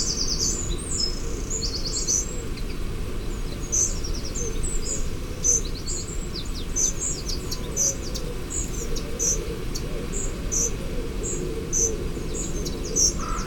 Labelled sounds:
Spotted Flycatcher (Muscicapa striata)